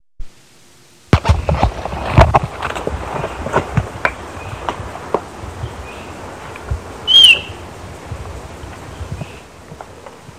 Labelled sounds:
Ochre-fronted Antpitta (Grallaricula ochraceifrons)
- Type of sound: song
- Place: ACP Abra Patricia-Alto Nieva, San Martín, Peru
- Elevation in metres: 2000